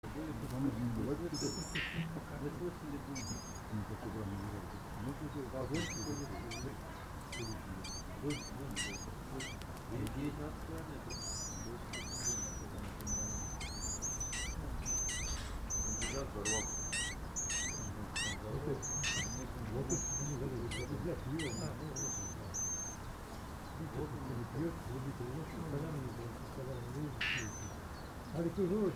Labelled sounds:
Lesser Whitethroat (Curruca curruca)
- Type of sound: begging call
- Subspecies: curruca
- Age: juvenile
- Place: Viktoriya, gorod Cheboksary, Chuvashia, Russian Federation
- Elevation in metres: 120
- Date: 2019-05-30 08:30